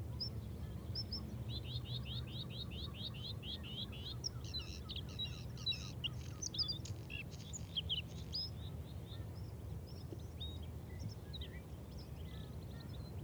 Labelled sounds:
Bluethroat (Luscinia svecica)
- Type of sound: song